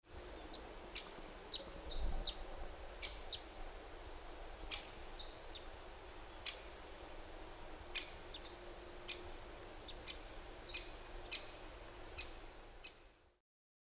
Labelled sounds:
Red Crossbill (Loxia curvirostra)
- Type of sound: flight call
- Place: Gmina Lipowiec Kościelny, mławski, mazowieckie, Poland
- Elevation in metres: 160
- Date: 2017-02-13 10:30
- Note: Formerly type A ? (Constantine et al.)